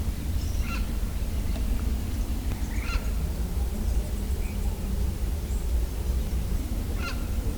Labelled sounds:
Turquoise-fronted Amazon (Amazona aestiva)
- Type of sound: call
- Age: adult
- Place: Sede campestre da ADUFG, Hidrolândia, Goiás, Brazil
- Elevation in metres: 750
- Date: 2023-06-24 7:35
- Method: in the hand